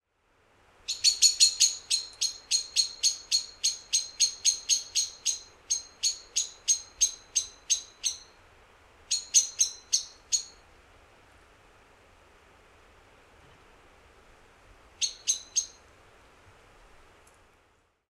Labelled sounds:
Common Blackbird (Turdus merula)
- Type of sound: call, flight call
- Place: Norum, Robertsfors Ö, Robertsfors Municipality, Västerbottens län, Sweden
- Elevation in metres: 0
- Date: 2023-10-17 18:00